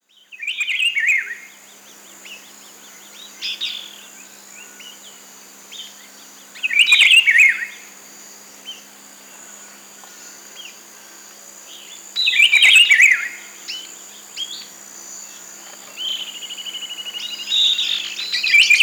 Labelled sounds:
Rufous-browed Peppershrike (Cyclarhis gujanensis)
- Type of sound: song
- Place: Finca La Bretaña, Vereda Guaracuara, San Luis de Palenque, Casanare, Colombia
- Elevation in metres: 190
- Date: 2012-07-08 09:30